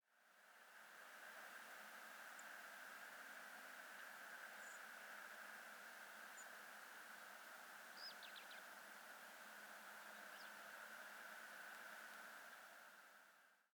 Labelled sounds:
Eurasian Skylark (Alauda arvensis)
- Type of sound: nocturnal flight call
- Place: Tychy Hetmańska (near Tychy), Tychy, śląskie, Poland
- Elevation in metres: 260
- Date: 2021-10-08 05:38